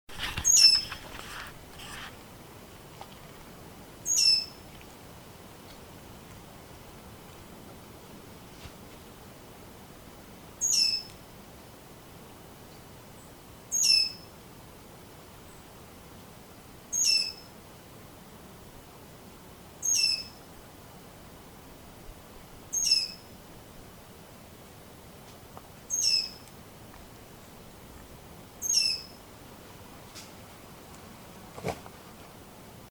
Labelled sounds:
Cundinamarca Antpitta (Grallaria kaestneri)
- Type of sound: song
- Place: Farallones de Medina (Cundinamarca), Colombia
- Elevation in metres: 1900
- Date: 2011-02-06 08:00